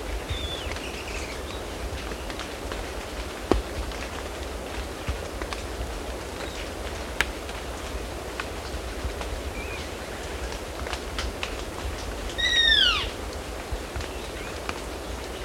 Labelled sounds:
Olive-backed Woodcreeper (Xiphorhynchus triangularis)
- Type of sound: call